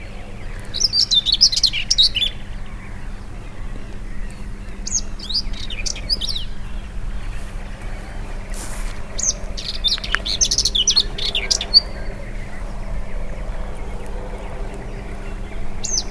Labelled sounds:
Common Whitethroat (Curruca communis)
- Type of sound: song